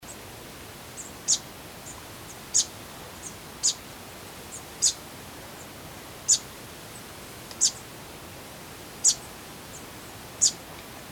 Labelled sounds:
Masked Flowerpiercer (Diglossa cyanea)
- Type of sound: begging call, twitter
- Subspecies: cyanea
- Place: Zamora-Chinchipe: camp on Ventanilla-Christopher Parson trail, Reserva Tapichalaca, Ecuador
- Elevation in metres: 2650
- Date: 2005-09-12 07:30